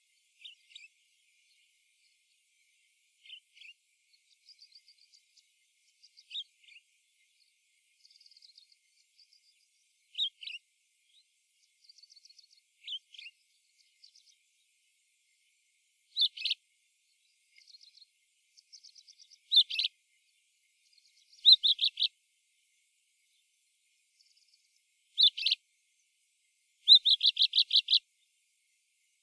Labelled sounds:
Streaked Rosefinch (Carpodacus rubicilloides)
- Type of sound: song
- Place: Rumbak, India
- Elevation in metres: 4000
- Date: 2014-07-04 16:30